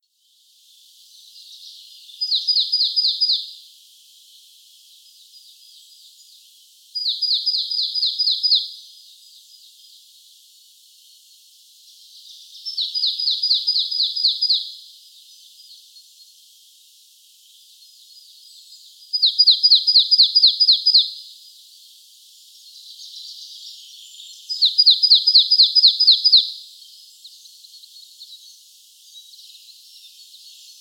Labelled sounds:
Marsh Tit (Poecile palustris)
- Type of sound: song
- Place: Riesewohld, Dithmarschen, Schleswig-Holstein, Germany
- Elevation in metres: 33
- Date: 2008-04-12